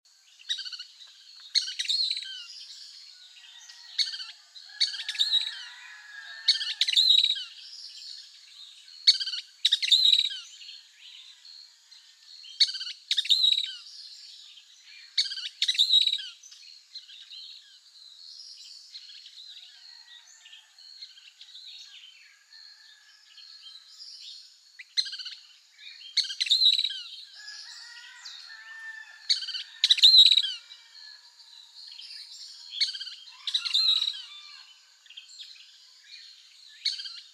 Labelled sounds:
Thick-billed Kingbird (Tyrannus crassirostris)
- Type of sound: dawn song
- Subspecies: pompalis
- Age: adult
- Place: Arroyo La Aduana, Álamos, Sonora, Mexico
- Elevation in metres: 500
- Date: 2019-07-23 04:54
- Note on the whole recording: another singing in the background; interval shortened at 0:43